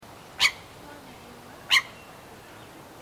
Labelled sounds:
Little Wattlebird (Anthochaera chrysoptera)
- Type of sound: call
- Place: Melbourne, City of Melbourne, Victoria, Australia
- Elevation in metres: 10
- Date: 2022-07-02 12:00
- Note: Two birds calling briefly while feeding